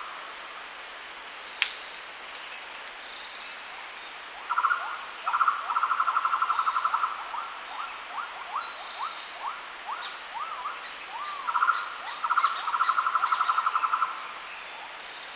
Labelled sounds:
Flame-fronted Barbet (Psilopogon armillaris)
- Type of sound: song